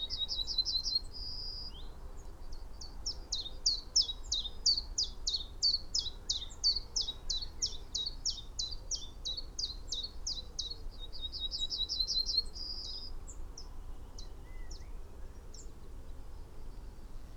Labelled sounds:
Common Chiffchaff (Phylloscopus collybita)